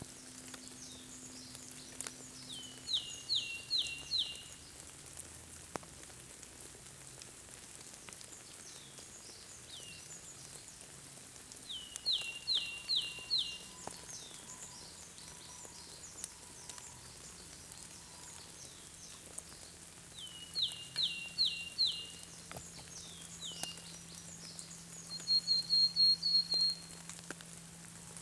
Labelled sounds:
Willow Tit (Poecile montanus)